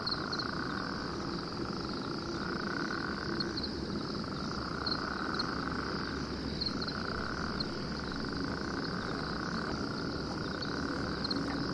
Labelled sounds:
Lichtenstein's Sandgrouse (Pterocles lichtensteinii)